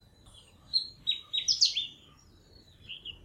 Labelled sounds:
Pale-footed Bush Warbler (Urosphena pallidipes)
- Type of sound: song
- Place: Hanoi, Vietnam
- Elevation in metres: 20
- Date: 2015-03-15 11:00
- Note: a winter visitor or passage migrant